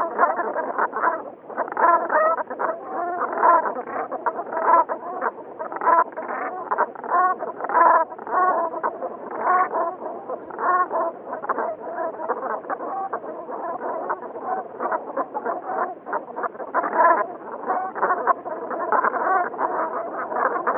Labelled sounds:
Brant Goose (Branta bernicla)